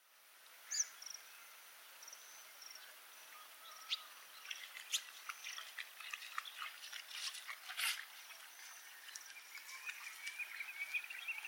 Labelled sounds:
Red-chested Swallow (Hirundo lucida)
- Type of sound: call
- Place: Langue de Barbarie NP, Saint-Louis, Senegal
- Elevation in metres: 0
- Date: 2016-09-12 08:30
- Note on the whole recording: At least 2 birds calling in this cut, including a juvenile (high pitched call at start of recording). Species appears to have recently expanded breeding range towards the northern coastal area of Senegal. Some interference by 2 dogs crossing the water